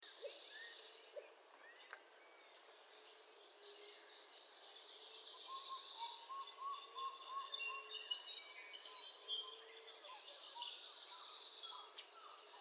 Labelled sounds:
Brown Creeper (Certhia americana)
- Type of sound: call, song
- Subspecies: albescens
- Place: Reserva de la Chara Pinta (Tufted Jay Preserve), Sinaloa, Mexico
- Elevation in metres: 2100
- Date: 2019-04-21 06:27